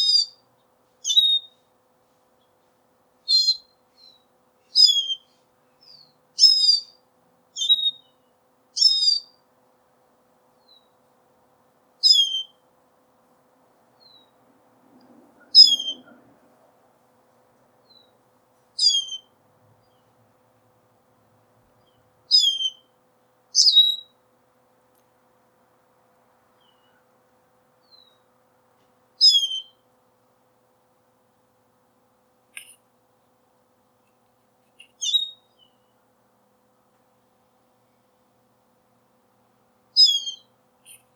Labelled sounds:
Lesser Goldfinch (Spinus psaltria)
- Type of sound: call